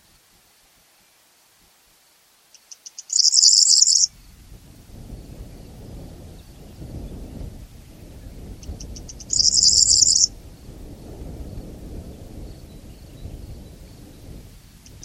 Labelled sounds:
Corn Bunting (Emberiza calandra)
- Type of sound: song